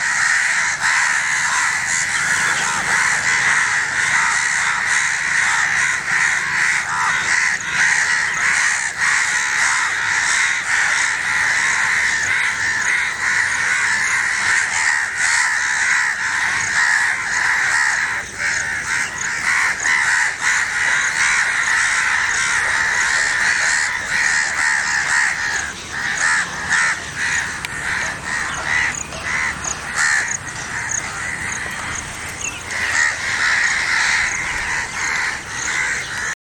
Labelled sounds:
House Crow (Corvus splendens)
- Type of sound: alarm call, call, flight call
- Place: Shankarpur Extension, Durgapur, Bardhaman, West Bengal, India
- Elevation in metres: 80
- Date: 2014-06-14 6:32